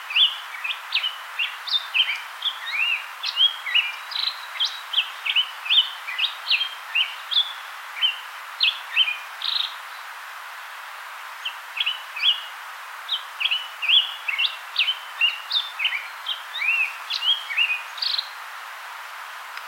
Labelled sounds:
Black-headed Grosbeak (Pheucticus melanocephalus)